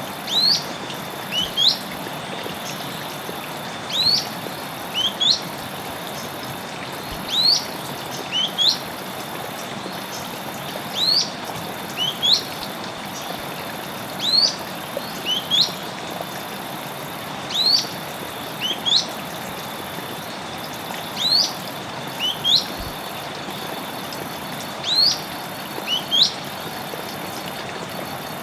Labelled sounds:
Ochre-cheeked Spinetail (Synallaxis scutata)
- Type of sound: song